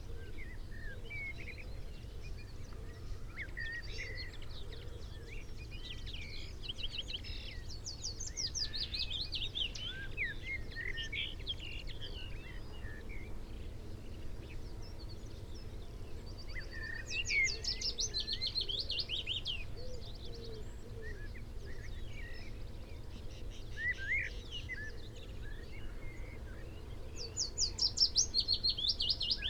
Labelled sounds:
Willow Warbler (Phylloscopus trochilus)
- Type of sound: song